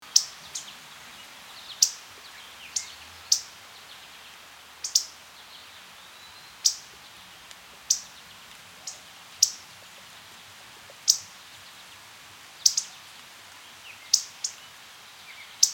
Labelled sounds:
Indigo Bunting (Passerina cyanea)
- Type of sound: alarm call
- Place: Richardson Nature Center, Hennepin, Minnesota, United States
- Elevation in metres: 260
- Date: 2013-07-21 13:01
- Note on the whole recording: Agitated calls from a male and female in an Oak tree at the edge of restored prairie. The male had been singing from a low perch until I walked by on the trail and they became very agitated. Presumably there was a nest in the area. Recorded with Olympus LS-10S and Sennheiser ME66